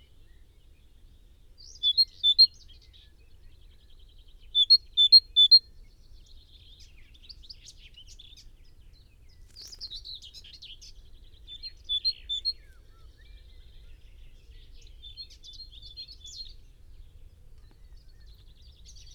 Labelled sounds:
Great Tit (Parus major)
- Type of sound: song